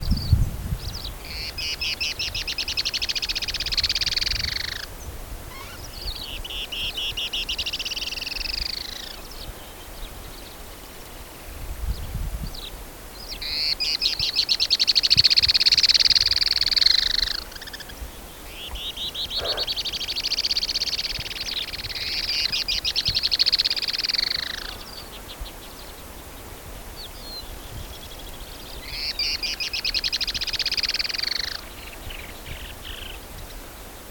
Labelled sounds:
Many-striped Canastero (Asthenes flammulata)
- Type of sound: song
- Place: District of Leimebamba (near Chuquibamba), Chachapoyas Province, Amazonas, Peru
- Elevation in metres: 3300
- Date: 2022-07-01 08:30